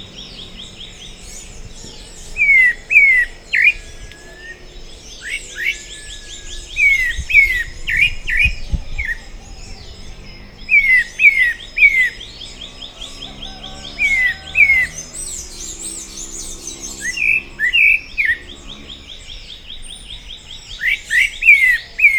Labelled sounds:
Pale-breasted Thrush (Turdus leucomelas)
- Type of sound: song